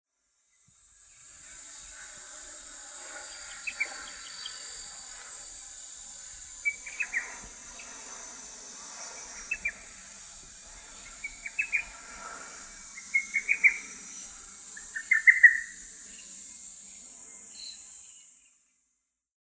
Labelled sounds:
Lesser Cuckoo (Cuculus poliocephalus)
- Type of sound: song
- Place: Cape Nanhui, China
- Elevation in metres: 0
- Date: 2020-07-01 10:00